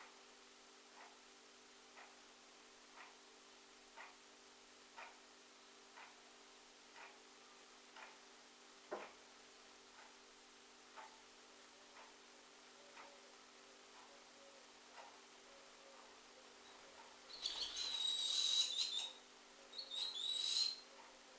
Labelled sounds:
Barn Swallow (Hirundo rustica)